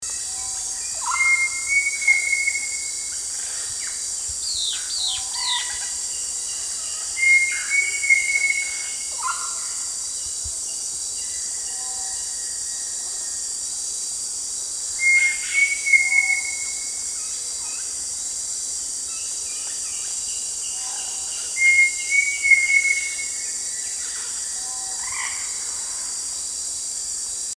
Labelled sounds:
Pavonine Cuckoo (Dromococcyx pavoninus)
- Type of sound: song
- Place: Ramal do Noca, Rio Branco, Acre, Brazil
- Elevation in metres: 200
- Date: 2018-08-12 11:30